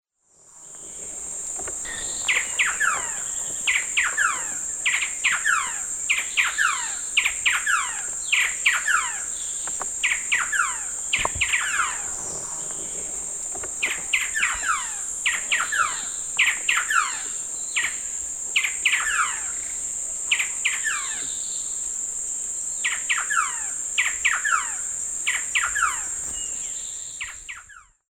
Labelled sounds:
Coraya Wren (Pheugopedius coraya)
- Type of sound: call
- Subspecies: griseipectus
- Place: Orellana: Laguna Añangu ('Napo Wildlife Center'), s-bank Río Napo, Ecuador
- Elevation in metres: 235